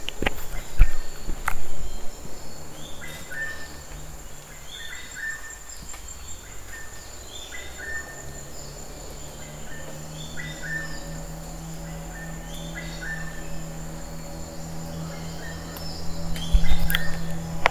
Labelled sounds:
Greater Racket-tailed Drongo (Dicrurus paradiseus)
- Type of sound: song
- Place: Taman Negara National Park, Malaysia
- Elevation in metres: 220
- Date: 2019-05-29 07:30
- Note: Assumed to be this species.....bird not seen